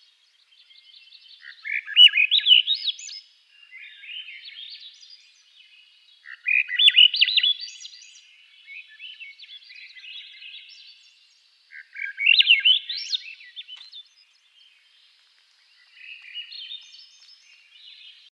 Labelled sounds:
Swainson's Thrush (Catharus ustulatus)
- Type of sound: song